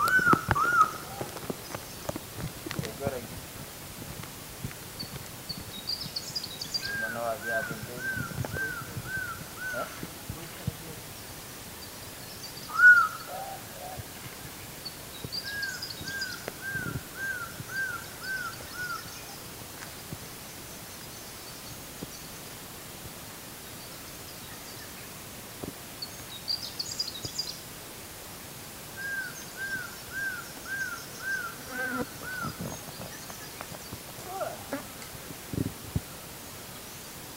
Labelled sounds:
Running Coua (Coua cursor)
- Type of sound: song